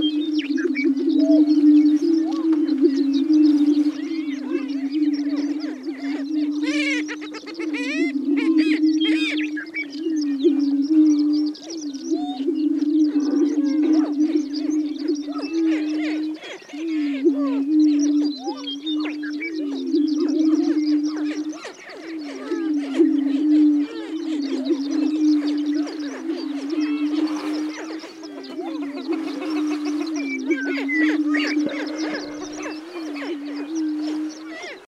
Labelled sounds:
Greater Prairie Chicken (Tympanuchus cupido)
- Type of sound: call